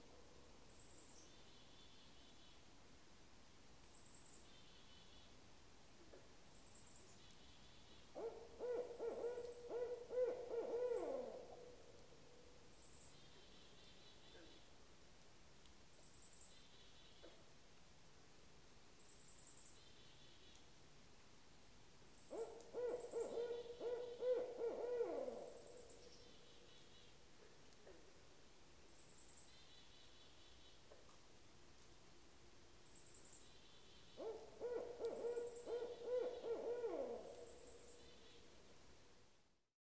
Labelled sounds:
Barred Owl (Strix varia)
- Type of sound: song